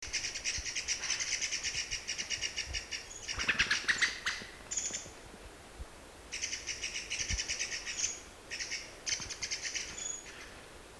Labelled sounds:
Rufous Sibia (Heterophasia capistrata)
- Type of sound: call
- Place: Pangot, Uttarakhand, India
- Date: 2011-01-26
- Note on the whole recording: A thrush species and Eurasian Jay in background